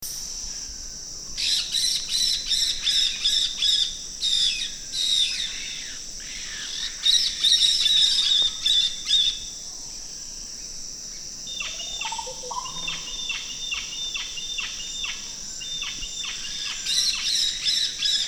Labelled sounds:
Black-headed Parrot (Pionites melanocephalus)
- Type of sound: song
- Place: Saracá Taquera National Forest, State of Pará, Brazil
- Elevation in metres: 170
- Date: 2020-10-28 09:30